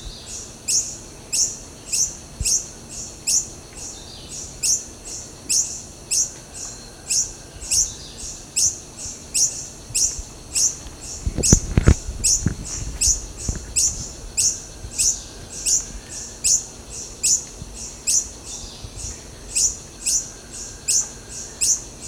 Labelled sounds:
Long-billed Hermit (Phaethornis longirostris)
- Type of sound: song